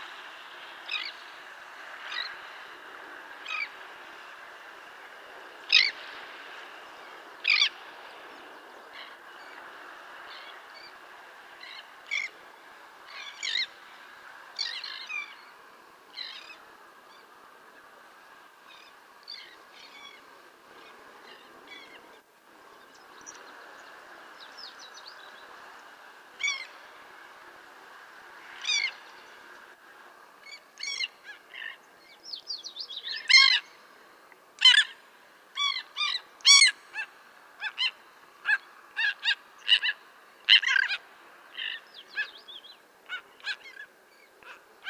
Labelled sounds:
Royal Tern (Thalasseus maximus)
- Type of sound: call